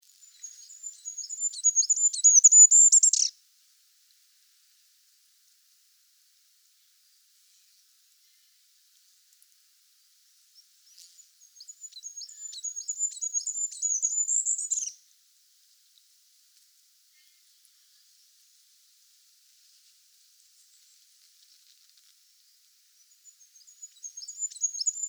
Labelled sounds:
Goldcrest (Regulus regulus)
- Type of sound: song
- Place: Coll de Josa, Gòsol, PN Cadí-Moixeró, Catalonia, Spain
- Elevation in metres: 1600
- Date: 2013-06-01 15:31